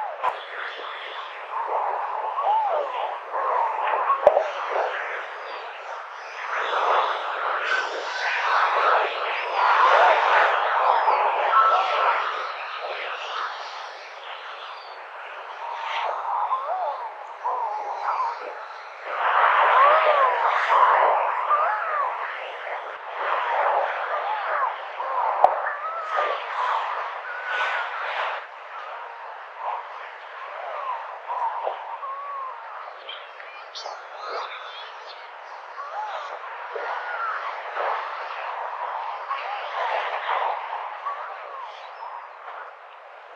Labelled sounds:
Yelkouan Shearwater (Puffinus yelkouan)
- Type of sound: song